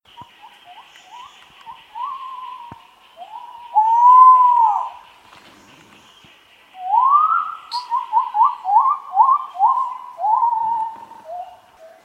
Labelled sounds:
Coral-billed Ground Cuckoo (Carpococcyx renauldi)
- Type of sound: call
- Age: adult
- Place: Chulabhorn Dam Public Park (near Thung Phra), Khon San District, Chaiyaphum, Thailand
- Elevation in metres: 800
- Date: 2022-01-25 07:00